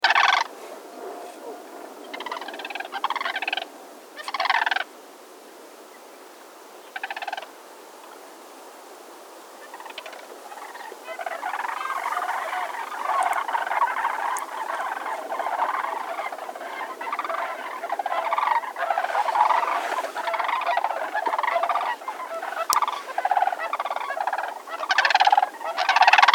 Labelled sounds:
Sandhill Crane (Antigone canadensis)
- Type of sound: call
- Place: Monte Vista NWR, Rio Grande Co., Colorado, United States
- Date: 2007-10-06 08:00